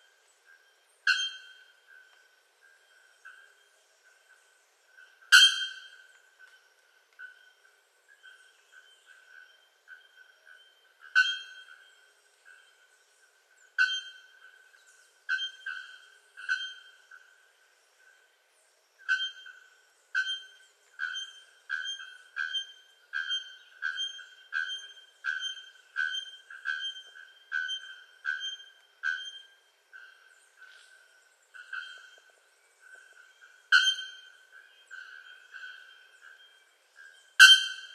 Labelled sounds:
Bare-throated Bellbird (Procnias nudicollis)